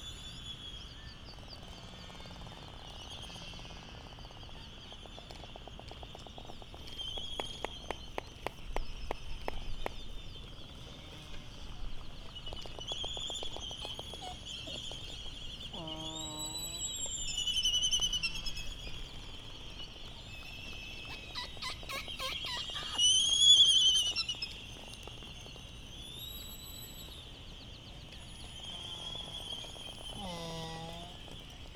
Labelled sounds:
Laysan Albatross (Phoebastria immutabilis)
- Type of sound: call